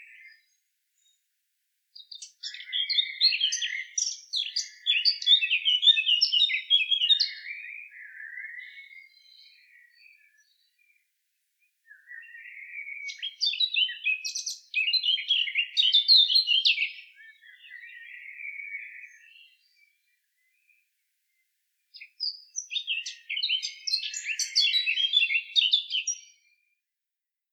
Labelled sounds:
Eurasian Blackcap (Sylvia atricapilla)
- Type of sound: song